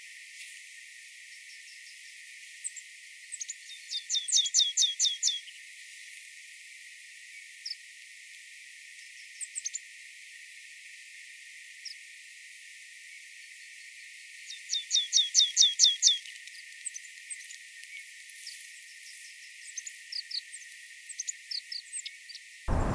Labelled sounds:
White-capped Bunting (Emberiza stewarti)
- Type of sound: song